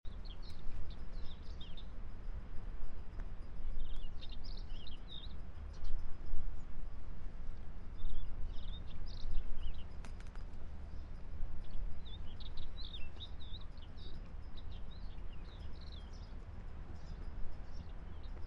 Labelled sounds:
Black Wheatear (Oenanthe leucura)
- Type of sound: song
- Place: Attitude Hotel, Dahkla, Morocco
- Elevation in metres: 10
- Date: 2017-03-13 08:30
- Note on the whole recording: One of a pair feeding a dependent, but fledged young within the complex of the hotel